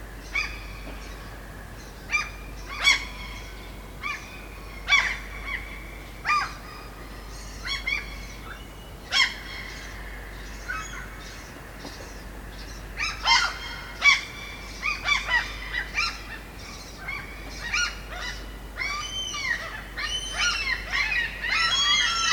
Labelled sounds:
Common Gull (Larus canus)